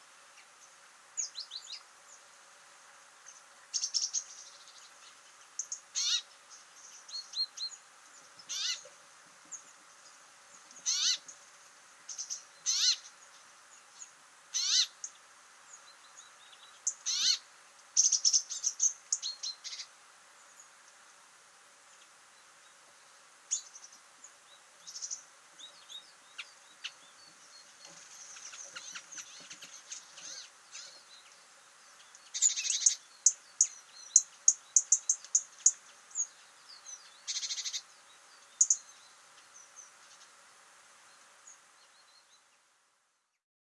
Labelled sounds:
Brambling (Fringilla montifringilla)
- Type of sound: call